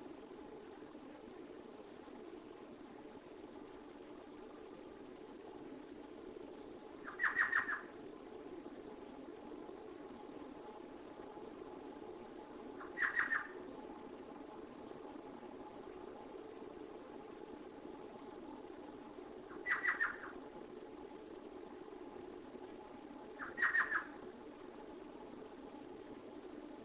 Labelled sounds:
Elf Owl (Micrathene whitneyi)
- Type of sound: call